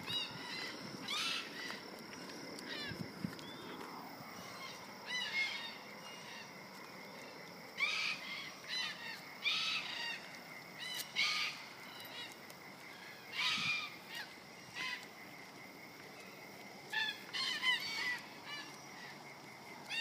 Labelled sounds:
Red-tailed Black Cockatoo (Calyptorhynchus banksii)